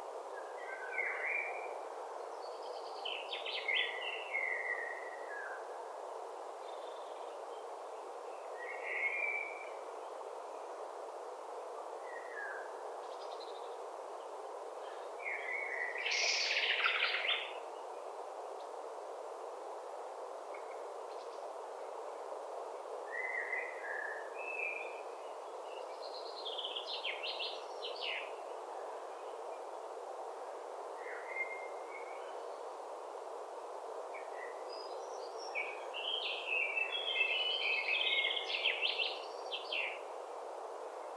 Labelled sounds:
Common Chaffinch (Fringilla coelebs)
- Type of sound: song